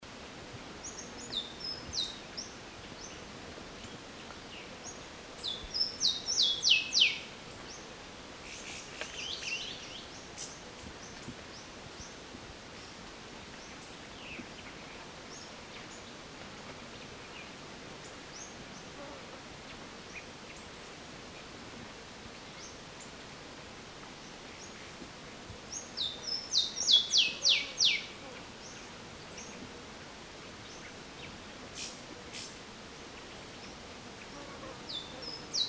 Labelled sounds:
Black-faced Grosbeak (Caryothraustes poliogaster)
- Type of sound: call, song
- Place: Rio Bravo Research Area, Orange Walk Dist., Belize
- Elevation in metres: 100
- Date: 1994-02-17
- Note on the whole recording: Natural songs, calls (buzzy and 'peet-tui') from severeal birds